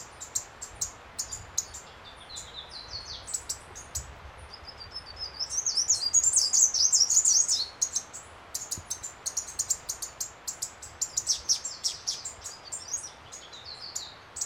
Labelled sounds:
Three-banded Warbler (Basileuterus trifasciatus)